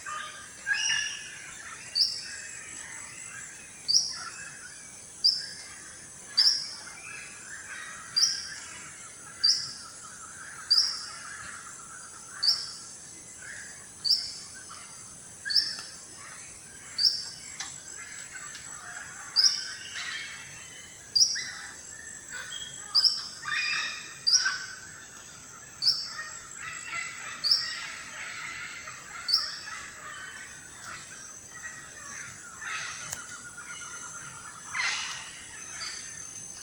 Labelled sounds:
Black-capped Pygmy Tyrant (Myiornis atricapillus)
- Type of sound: song